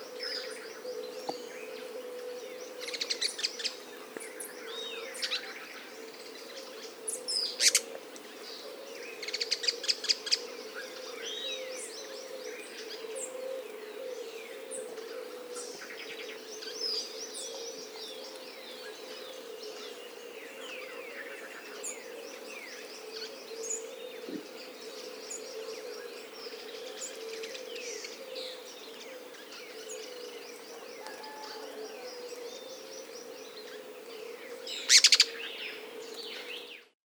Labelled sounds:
Tumbesian Tyrannulet (Phaeomyias tumbezana)
- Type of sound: call